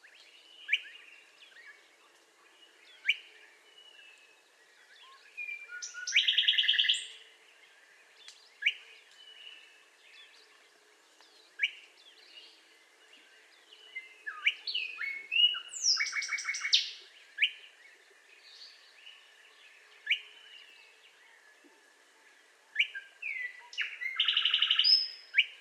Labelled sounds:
Sinaloa Wren (Thryophilus sinaloa)
- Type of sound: song